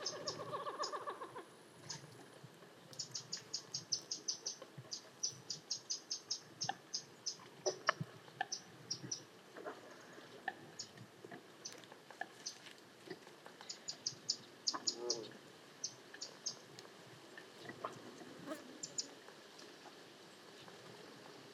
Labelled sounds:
American Coot (Fulica americana)